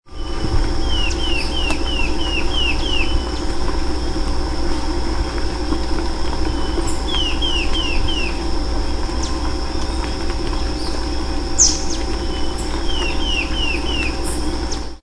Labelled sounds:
Yungas Antwren (Myrmotherula grisea)
- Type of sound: song
- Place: Palmerani Track, Puno, Peru
- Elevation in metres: 1145
- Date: 2011-05-26 10:30
- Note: Male after playback. Moved 2-5 m. above ground above shade coffee and in adjacent shrubbery. With large mixed flock